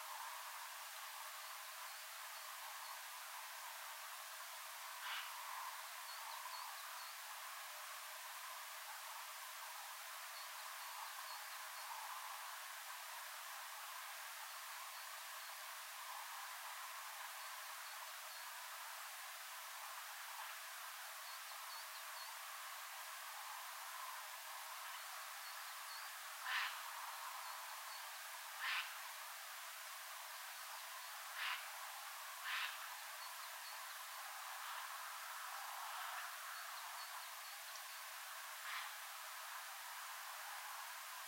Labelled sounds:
Eurasian Jay (Garrulus glandarius)
- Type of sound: call